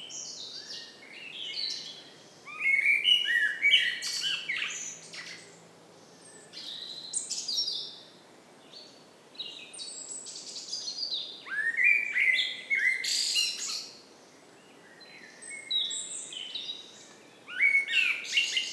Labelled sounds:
Common Blackbird (Turdus merula)
- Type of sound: song